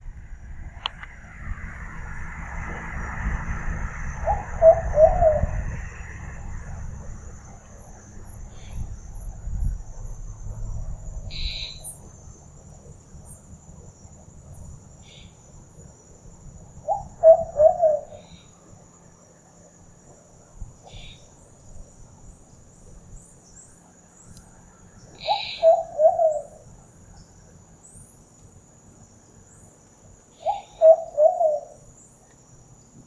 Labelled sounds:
Plumbeous Pigeon (Patagioenas plumbea)
- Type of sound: call, song
- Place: Aguas Verdes, San Martin, Peru
- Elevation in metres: 1100
- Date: 2019-07-01 18:30
- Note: Apparently the same individual than XC588008. Filtered for noise. Poor light at that time of the day